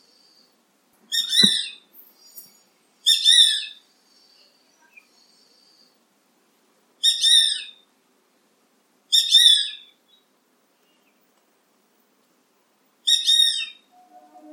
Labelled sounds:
Shikra (Accipiter badius)
- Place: Dankuni, Hooghly, West Bengal, India
- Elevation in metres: 10
- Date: 2020-03-20 09:30